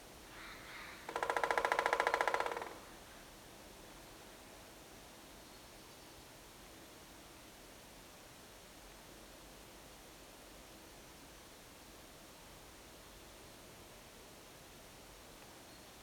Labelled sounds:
Eurasian Three-toed Woodpecker (Picoides tridactylus)
- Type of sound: drumming